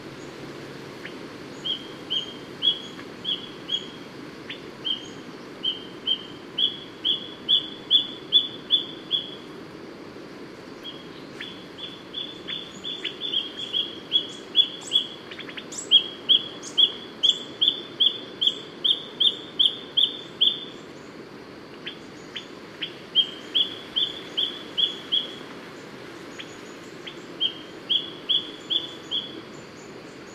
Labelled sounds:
Himalayan Cutia (Cutia nipalensis)
- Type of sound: call
- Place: Pianma road, Nujiang, Yunnan, China
- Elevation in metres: 2900
- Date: 2014-04-30 14:00
- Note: Two birds (a pair?) calling in response to playback